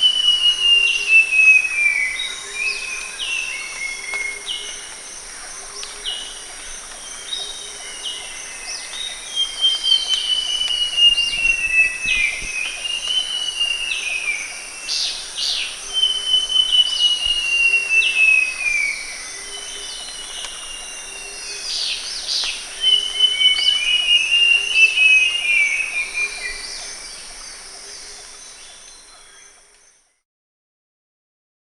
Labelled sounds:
Moustached Babbler (Malacopteron magnirostre)
- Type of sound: song